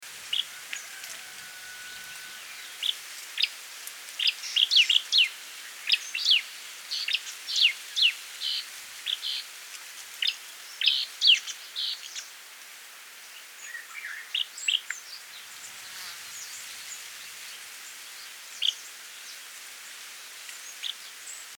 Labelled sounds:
Brown-headed Apalis (Apalis alticola)
- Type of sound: call
- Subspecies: alticola
- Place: Uruti, Udzungwa Mts., Tanzania
- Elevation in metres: 1540
- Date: 2017-10-03 12:02